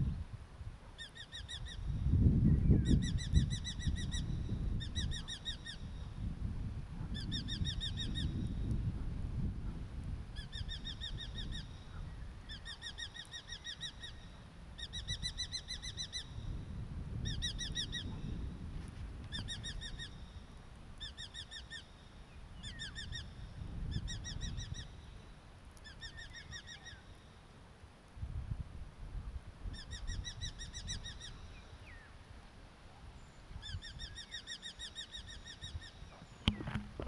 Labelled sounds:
Eurasian Hobby (Falco subbuteo)
- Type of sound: flight call